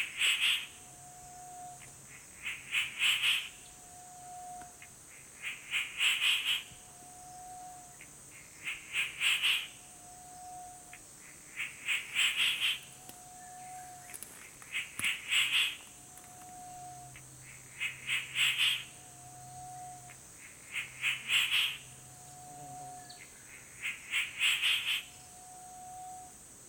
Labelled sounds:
Lowland Sooty Boubou (Laniarius leucorhynchus)